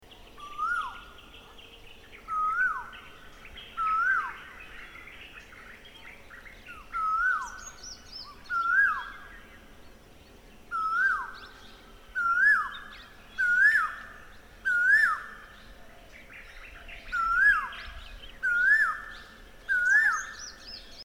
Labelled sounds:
Asian Koel (Eudynamys scolopaceus)
- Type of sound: song
- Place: Pale-Velsao, Goa, India
- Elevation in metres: 10
- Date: 2015-04-17 07:30